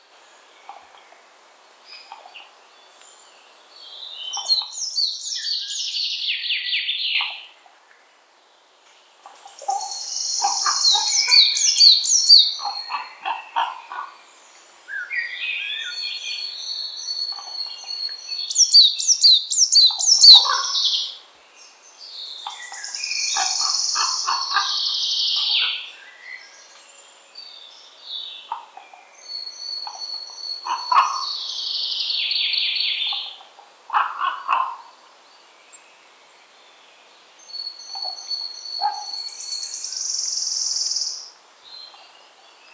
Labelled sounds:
Northern Raven (Corvus corax)
- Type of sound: call
- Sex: female, male
- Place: Wessobrunnre Buch, Thaining, Landsberg am Lech, Upper Bavaria, Bavaria, Germany
- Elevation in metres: 700
- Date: 2020-04-27 08:29
- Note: this pair of ravens seems to have a real dialog - hear specially 00:09 - 00:14! - accompanied by an extraordinary kind of lower sounds - perhaps being produced with their beak (in German language: Schnabelknappen) - and other typical but varied raven sounds. A really rare document!